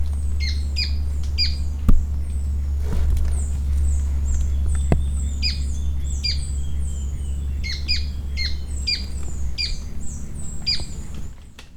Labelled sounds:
White-flanked Antwren (Myrmotherula axillaris)
- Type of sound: song
- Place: Piedritas, Pando, BO, Bolivia
- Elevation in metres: 150
- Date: 2005-11-01 07:50
- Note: track T307. Habitat: Stunted forest. Weather: Hot, humid. Perch height: 8m. Distance to observer: 2m. Id-ed by: Sight. Sex of main vocalizer: Female. Number vocalizing: 1